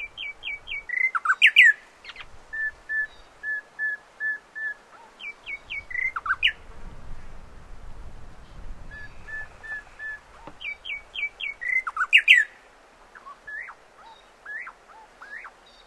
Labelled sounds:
White-browed Robin-Chat (Cossypha heuglini)
- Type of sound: song